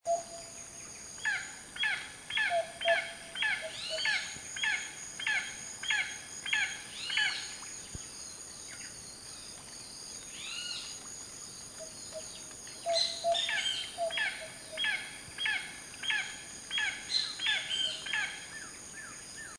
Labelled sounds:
Orange-winged Amazon (Amazona amazonica)
- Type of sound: call
- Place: Monte Alegre, State of Pará, Brazil
- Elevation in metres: 70
- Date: 2009-03-23 07:00
- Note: varzea forest